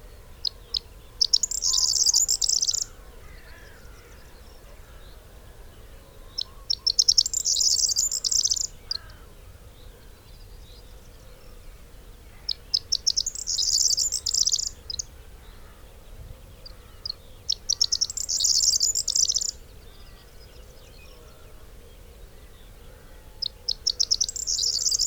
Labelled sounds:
Corn Bunting (Emberiza calandra)
- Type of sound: song